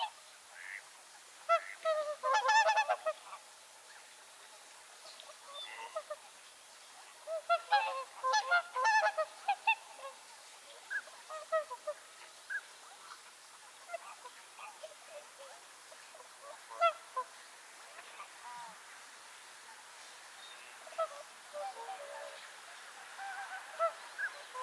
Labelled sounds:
Whooper Swan (Cygnus cygnus)